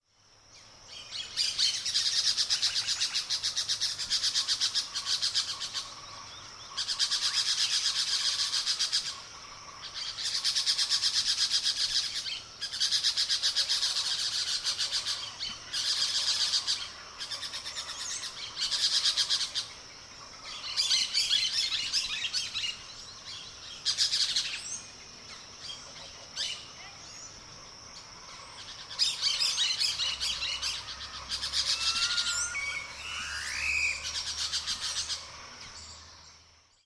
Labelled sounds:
Orange-chinned Parakeet (Brotogeris jugularis)
- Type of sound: call, flight call
- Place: Grounds of Los Tarrales, Guatemala
- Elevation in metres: 750
- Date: 2018-07-26 07:00